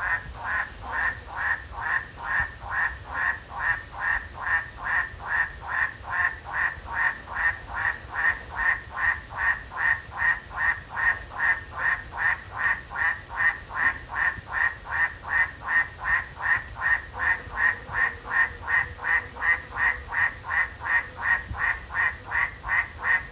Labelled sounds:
Forbes's Forest Rail (Rallicula forbesi)
- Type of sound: song